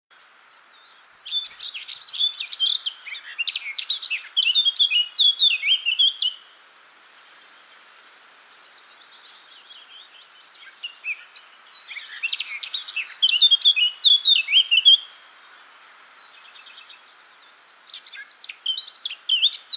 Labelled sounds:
Eurasian Blackcap (Sylvia atricapilla)
- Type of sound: song
- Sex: male
- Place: Gmina Radków (near Kudowa-Zdrój), kłodzki, Województwo dolnośląskie, Poland
- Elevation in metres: 800
- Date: 2019-06-27 05:10